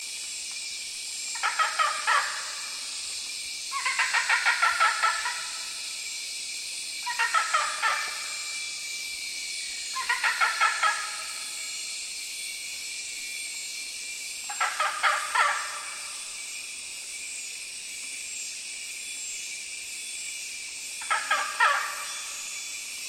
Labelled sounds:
Red-throated Caracara (Ibycter americanus)
- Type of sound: call
- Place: Saül, French Guiana
- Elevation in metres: 220
- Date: 2017-08-26 10:00
- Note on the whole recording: On Mont Lafumée